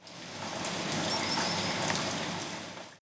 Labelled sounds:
Common Sandpiper (Actitis hypoleucos)
- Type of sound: nocturnal flight call
- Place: Cordes-sur-Ciel, Tarn, Occitanie, France
- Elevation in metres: 280
- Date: 2020-04-23 01:30
- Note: Flying in the rain